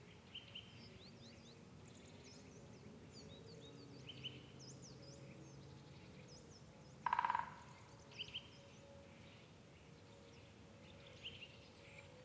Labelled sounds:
Great Spotted Woodpecker (Dendrocopos major)
- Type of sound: drumming